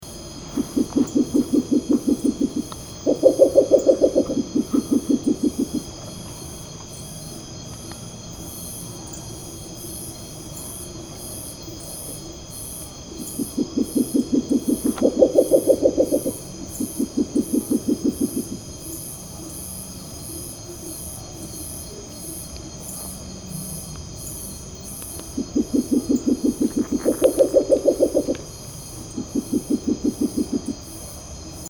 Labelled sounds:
Spectacled Owl (Pulsatrix perspicillata)
- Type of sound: song
- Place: Guaramiranga, Ceará, Brazil
- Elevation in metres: 800
- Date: 2016-04-28 18:30